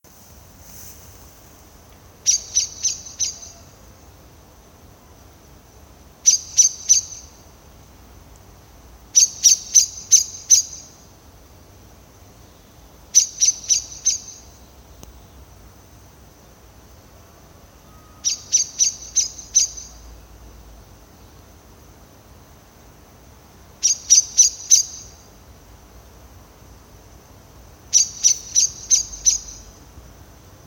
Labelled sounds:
Common Blackbird (Turdus merula)
- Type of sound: call
- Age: adult
- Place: Ronda, Málaga, Andalucía, Spain
- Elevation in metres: 750
- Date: 2019-12-23 08:00